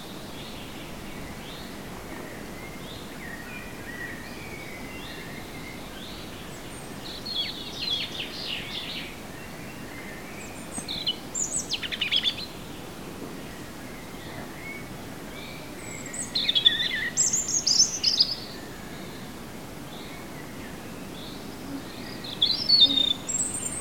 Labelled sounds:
European Robin (Erithacus rubecula)
- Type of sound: song